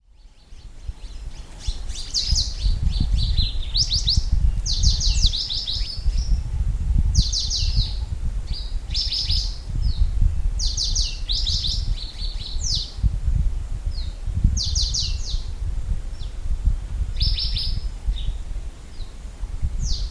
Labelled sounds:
African Pied Wagtail (Motacilla aguimp)
- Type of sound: call
- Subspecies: vidua
- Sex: female, male
- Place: Simonga, Livingstone, Southern, Zambia
- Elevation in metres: 900
- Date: 2013-03-07 09:15
- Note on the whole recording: Three birds excitedly calling and chasing each other